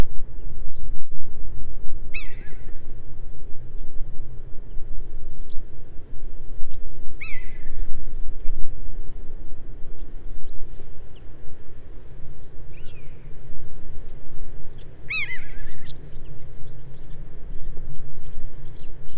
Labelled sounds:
Common Buzzard (Buteo buteo)
- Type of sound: call, flight call
- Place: Ryedale District (near West Lutton), North Yorkshire, England, United Kingdom
- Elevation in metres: 100
- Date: 2016-12-29 08:39